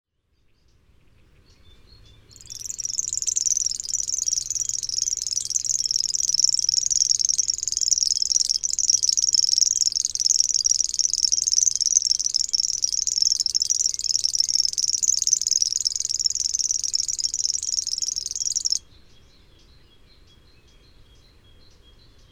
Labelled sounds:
Common Grasshopper Warbler (Locustella naevia)
- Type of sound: song
- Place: Bolle di Magadino, Tessin, Switzerland
- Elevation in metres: 190
- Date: 2015-05-02 10:00
- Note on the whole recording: Low noise filtering. Bird singing from bush. A second, more distant, bird can be heard now and then